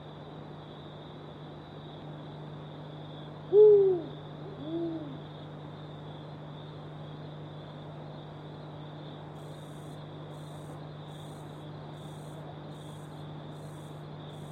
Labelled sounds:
Spotted Eagle-Owl (Bubo africanus)
- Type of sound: call
- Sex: male
- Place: Grahamstown, Western District, Eastern Cape, South Africa
- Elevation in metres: 600
- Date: 2016-11-22 04:00
- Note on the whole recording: A male Spotted Eagle-owl heard calling just before the dawn chorus in early summer